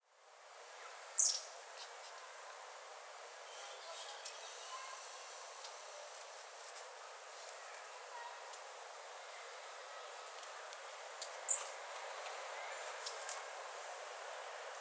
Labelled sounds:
Long-tailed Tit (Aegithalos caudatus)
- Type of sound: call
- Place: Genova, Città Metropolitana di Genova, Liguria, Italy
- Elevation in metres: 60
- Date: 2023-04-19 13:32